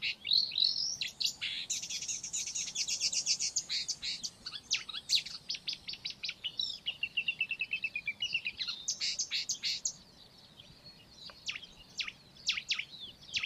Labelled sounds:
Marsh Warbler (Acrocephalus palustris)
- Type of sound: song